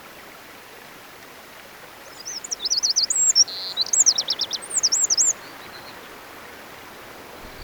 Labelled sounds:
Eurasian Wren (Troglodytes troglodytes)
- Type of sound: song
- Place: Estaca de Bares, A Coruña, Galicia, Spain
- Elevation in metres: 30
- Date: 2020-10-12 12:00
- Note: Zona con cobertura densa de helechos y otros arbustos en las inmediaciones del cabo